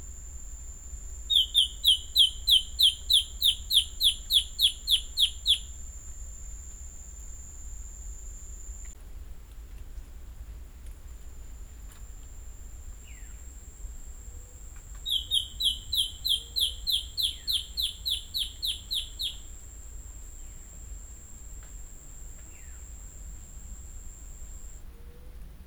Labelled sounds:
Bare-crowned Antbird (Gymnocichla nudiceps)
- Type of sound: song